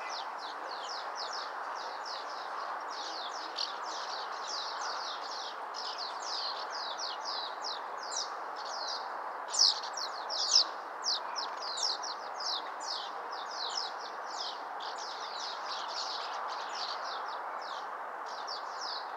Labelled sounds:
Common House Martin (Delichon urbicum)
- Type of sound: flight call